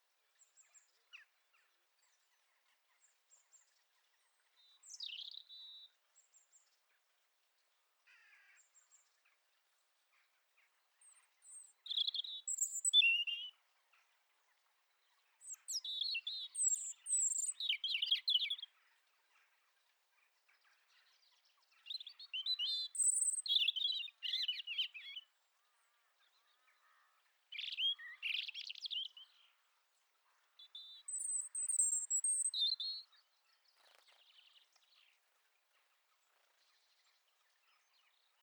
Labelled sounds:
European Robin (Erithacus rubecula)